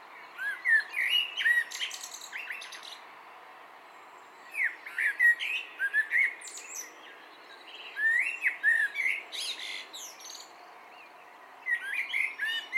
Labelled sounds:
Common Blackbird (Turdus merula)
- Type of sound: song